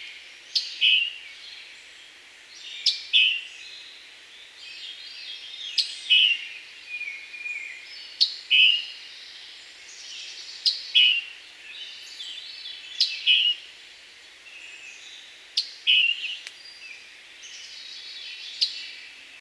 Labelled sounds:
Scarlet Tanager (Piranga olivacea)
- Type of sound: alarm call